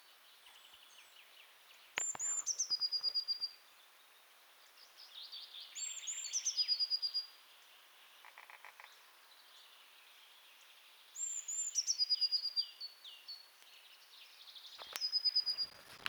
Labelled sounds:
Eurasian Blue Tit (Cyanistes caeruleus)
- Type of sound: song
- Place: Gmina Rydzyna (near Kąkolewo), leszczyński, Greater Poland Voivodeship, Poland
- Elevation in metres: 120
- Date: 2022-03-27 12:00